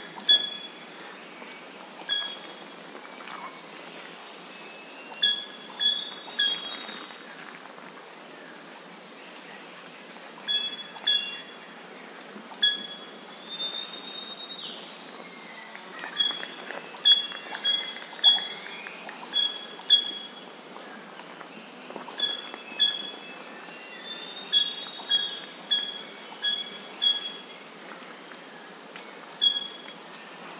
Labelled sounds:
Chestnut Wattle-eye (Platysteira castanea)